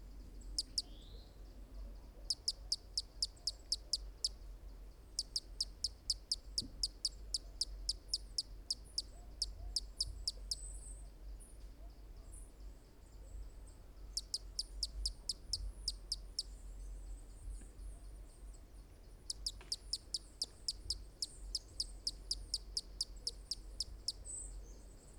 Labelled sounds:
White-eared Hummingbird (Basilinna leucotis)